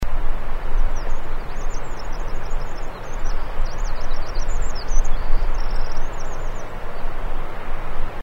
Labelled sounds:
Eurasian Wren (Troglodytes troglodytes)
- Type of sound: song
- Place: Sela Pass, Arunachal Pradesh, India
- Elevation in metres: 3840
- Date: 2011-04-14 11:30